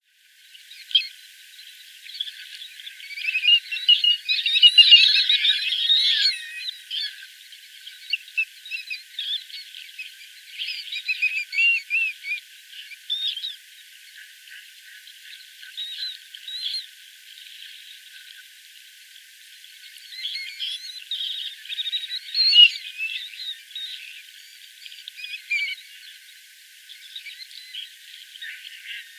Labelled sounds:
Grey Plover (Pluvialis squatarola)
- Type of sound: call, flight call
- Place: Speicherkoog-Süd, Barlt, Dithmarschen, Schleswig-Holstein, Germany
- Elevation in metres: 0
- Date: 2013-11-17 12:16
- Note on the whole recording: At the shore of the wadden sea. A group of ca. 150 birds waiting and retiring from time to time from the ascending flood. I saw only Grey Plowers there when I went there and when I came backl, but I cannot exclude that there were some other birds in the meantime when I leaved the recorder alone